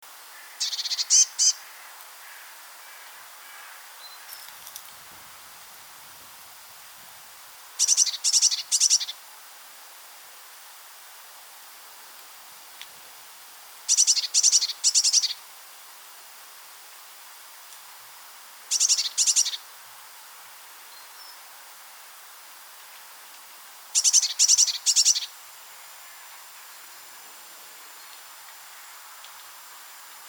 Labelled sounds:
Eurasian Blue Tit (Cyanistes caeruleus)
- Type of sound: call
- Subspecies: obscurus
- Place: Wanstead Park, Greater London, United Kingdom
- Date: 2010-01-01 08:00